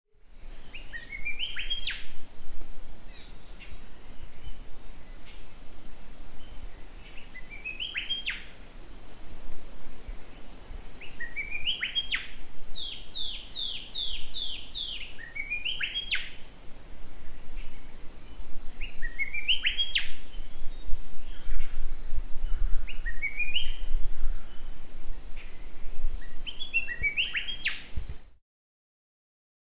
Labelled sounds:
Fiji Whistler (Pachycephala vitiensis)
- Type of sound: song
- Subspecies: torquata
- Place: Tavuki, Northern Division, Fiji
- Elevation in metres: 600
- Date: 2017-10-11 08:30
- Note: Typical song for this subspecies. After the dawn chorus had died down, a bit lower down the road